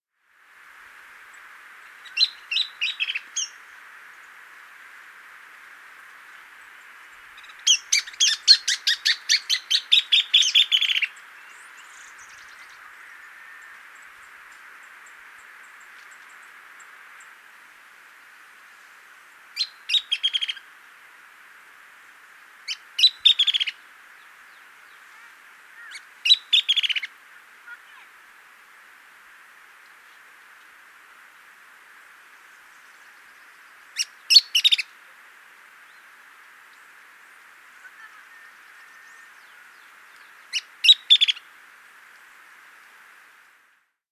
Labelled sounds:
Creamy-crested Spinetail (Cranioleuca albicapilla)
- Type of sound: song
- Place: Apaya-Andamarca road, Junín, Peru
- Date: 2008-08-05 15:05
- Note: ID certainty 100%. (Archiv. tape 537 side A track 143 seq. A)